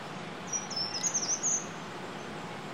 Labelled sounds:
Short-toed Treecreeper (Certhia brachydactyla)
- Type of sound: song
- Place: Coustaussa, Aude, Languedoc-Roussillon Midi-Pyrénées, France
- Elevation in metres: 320
- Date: 2016-06-07 07:00